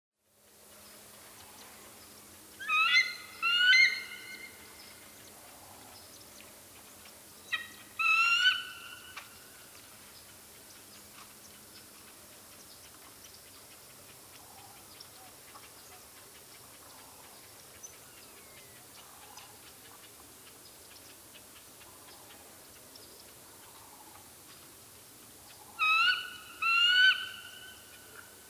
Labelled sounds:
Bald Eagle (Haliaeetus leucocephalus)
- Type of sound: call, flight call
- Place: River Lakes Conservation Area near Viera, Brevard Co, Florida, United States
- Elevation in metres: 0
- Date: 2016-11-27 07:00